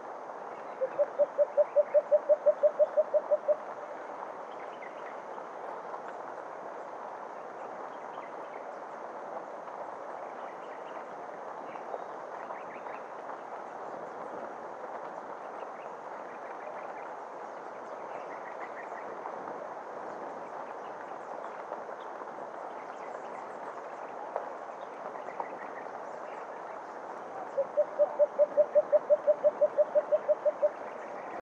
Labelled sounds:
Philippine Coucal (Centropus viridis)
- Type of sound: song